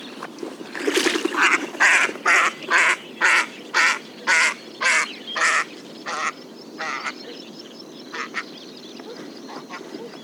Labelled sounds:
Northern Shoveler (Spatula clypeata)
- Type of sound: flight call
- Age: adult
- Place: Mai Po Nature Reserve, New Territories, Hong Kong, China
- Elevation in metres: 6
- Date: 2021-02-14 08:30
- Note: One bird flushed